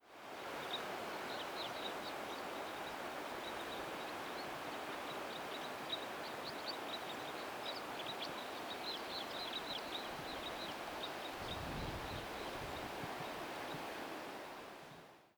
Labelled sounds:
Red Crossbill (Loxia curvirostra)
- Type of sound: flight call
- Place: Naturpark Stromberg-Heuchelberg, Baden-Württemberg, Germany
- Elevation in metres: 300
- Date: 2018-10-23 16:40
- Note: Type N8. More than 20 Crossbills in low flight over edge of mixed forest. Windy. High-pass filter 400 Hz 12 dB